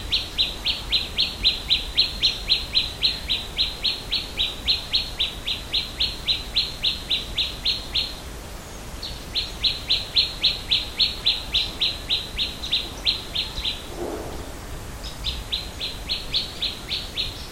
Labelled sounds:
Common Tailorbird (Orthotomus sutorius)
- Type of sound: call
- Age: adult
- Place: Jahangirnagar University, Savar Upazila (near Savar Union), Dhaka District, Dhaka Division, Bangladesh
- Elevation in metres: 1
- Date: 2021-01-01 10:00
- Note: 0:17